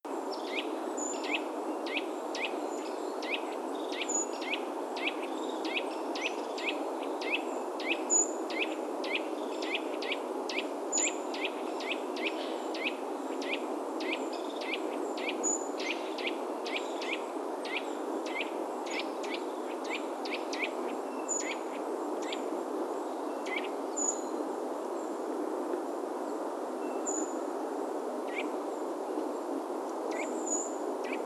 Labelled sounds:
Eurasian Nuthatch (Sitta europaea)
- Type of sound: song